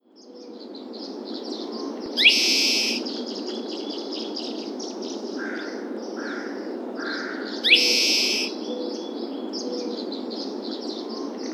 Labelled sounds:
Spotted Towhee (Pipilo maculatus)
- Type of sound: song
- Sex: male
- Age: adult
- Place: Morro Coast Audubon Society Sweet Springs Nature Preserve (near Baywood-Los Osos), San Luis Obispo County, California, United States
- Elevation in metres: 0
- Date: 2022-04-03 7:38